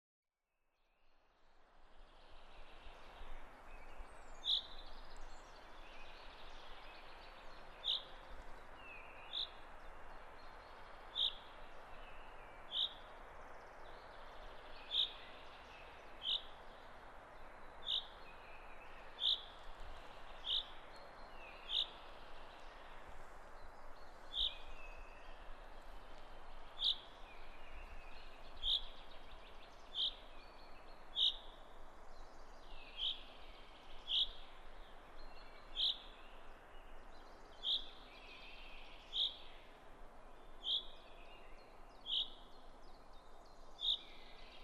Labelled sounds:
Common Chaffinch (Fringilla coelebs)
- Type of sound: call, song
- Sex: male
- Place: Dojlidy Ponds, Białystok, Podlaskie Voivodeship, Poland
- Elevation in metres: 140
- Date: 2017-04-23 08:00
- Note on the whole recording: habitat: urban forest behaviour: response of a bird during playback experiment